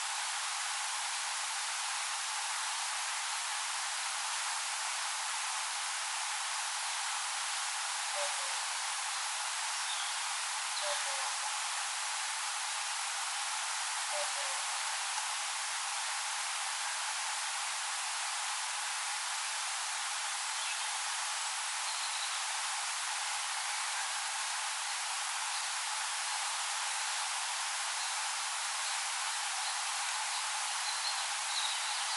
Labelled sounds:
Common Cuckoo (Cuculus canorus)
- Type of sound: song